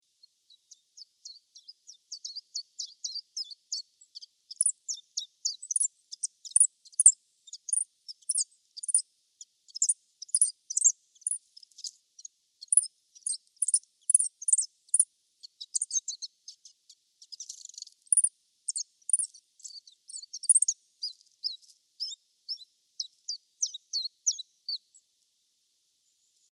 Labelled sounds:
Common Chiffchaff (Phylloscopus collybita)